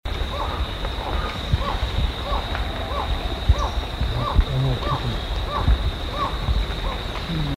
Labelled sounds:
White-throated Toucanet (Aulacorhynchus albivitta)
- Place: Soata (Reserva de Aves para Amazilia castaneiventris y Macroagelaius), Colombia
- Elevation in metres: 2400
- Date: 2008-09-02 08:12